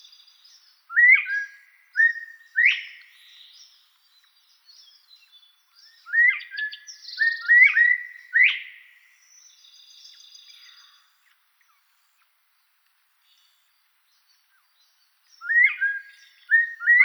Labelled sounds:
Northern Bobwhite (Colinus virginianus)